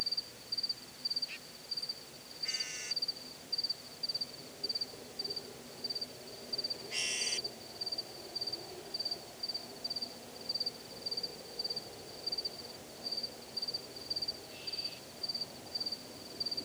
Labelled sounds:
Trumpeter Finch (Bucanetes githagineus)
- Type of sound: call, flight call, nocturnal flight call
- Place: Safawi, Al-Badiah Ash-Shamaliyah District, Mafraq Governorate, Jordan
- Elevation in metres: 700
- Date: 2023-04-02 22:30